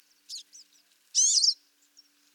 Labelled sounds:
Pine Siskin (Spinus pinus)
- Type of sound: call
- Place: Parque Estatal Sierra Morelos, Toluca de Lerdo, Toluca, Estado de México, Mexico
- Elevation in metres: 2700
- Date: 2022-02-14 07:30